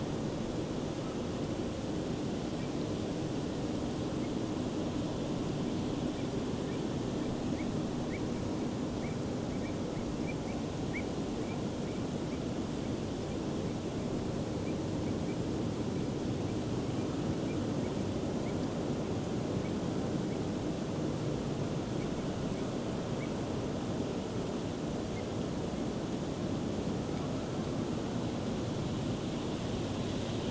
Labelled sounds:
Pied Avocet (Recurvirostra avosetta)
- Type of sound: nocturnal flight call
- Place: Moeskroen, Henegouwen, Waals Gewest, Belgium
- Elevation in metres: 30
- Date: 2020-05-27 01:10